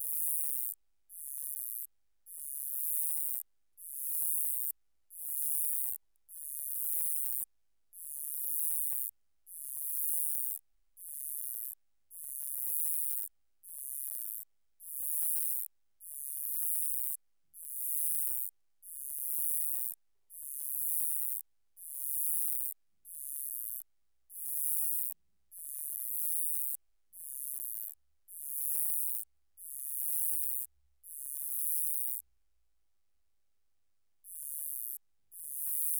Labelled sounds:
Rough Saddle Bush-cricket (Uromenus rugosicollis)
- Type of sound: calling song